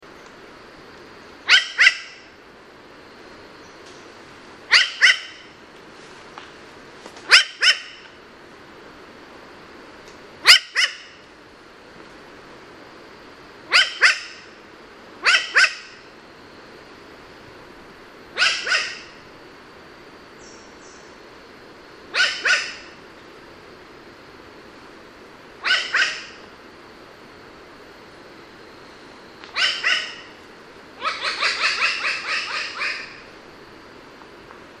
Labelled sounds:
New Caledonian Crow (Corvus moneduloides)
- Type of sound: call
- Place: Parc Provincial de La Riviere bleue, New Caledonia, France
- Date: 2009-07-01
- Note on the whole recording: call from a par